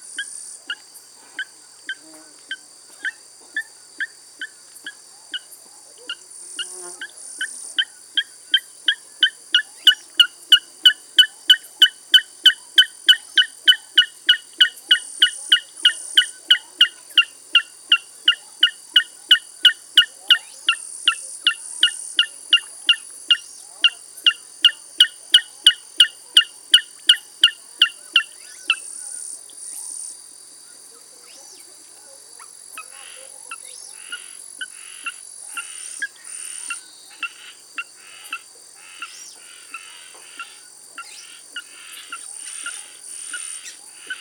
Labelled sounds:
Paint-billed Crake (Neocrex erythrops)
- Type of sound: song